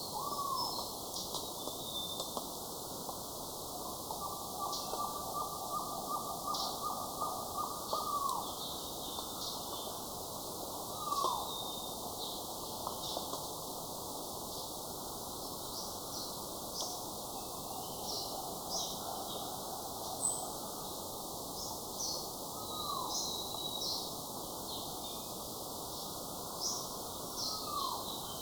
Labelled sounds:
Bar-tailed Trogon (Apaloderma vittatum)
- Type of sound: call
- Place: Suni camp, Chita Forest, southern Udzungwa Scarp, Tanzania
- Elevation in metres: 1502
- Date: 2019-07-12 06:42